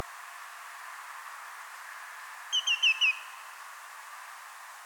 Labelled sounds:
Common Greenshank (Tringa nebularia)
- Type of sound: flight call
- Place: Maarn, Utrechtse Heuvelrug, Utrecht, Netherlands
- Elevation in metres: 10
- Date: 2018-08-29 01:00